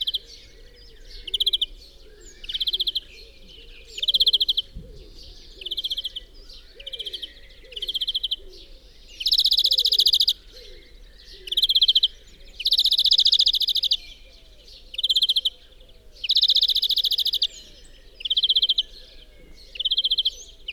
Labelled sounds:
European Greenfinch (Chloris chloris)
- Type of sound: call
- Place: Ryedale District (near Helperthorpe), North Yorkshire, England, United Kingdom
- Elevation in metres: 80
- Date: 2013-05-05 05:40